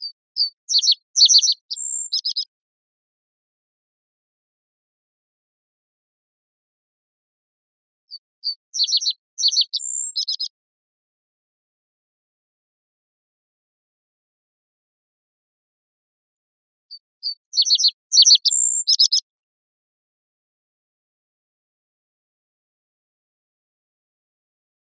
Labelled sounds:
Common Reed Bunting (Emberiza schoeniclus)
- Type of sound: song